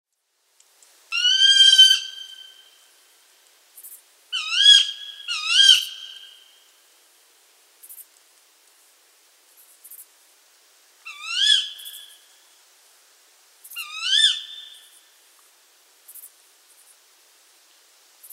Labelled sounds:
Tawny Owl (Strix aluco)
- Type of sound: call
- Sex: female
- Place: Lümanda vald, Saaremaa, Estonia
- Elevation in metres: 0
- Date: 2017-09-17 22:27